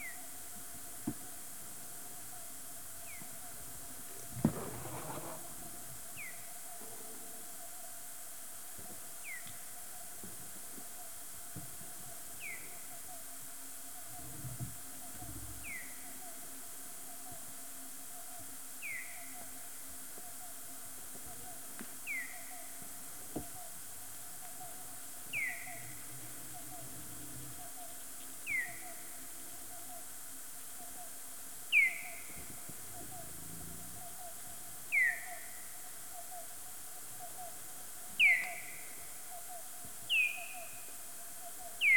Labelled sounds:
Big Free-tailed Bat (Nyctinomops macrotis)
- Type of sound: echolocation
- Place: Montego Bay, St. James Parish, Jamaica
- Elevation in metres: 0
- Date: 2013-12-18 20:05